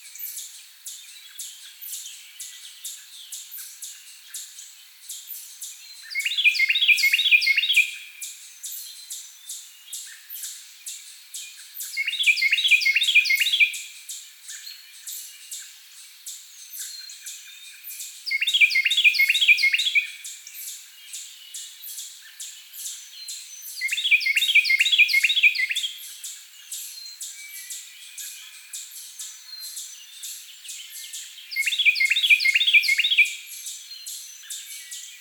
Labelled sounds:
Carolina Wren (Thryothorus ludovicianus)
- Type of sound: song